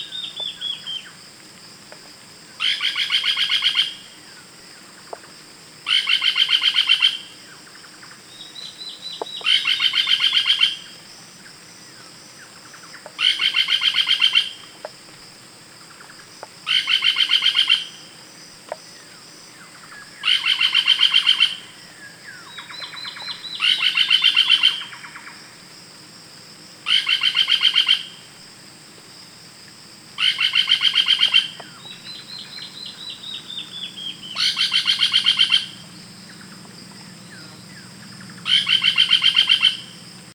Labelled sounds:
Para Foliage-gleaner (Automolus paraensis)
- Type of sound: canto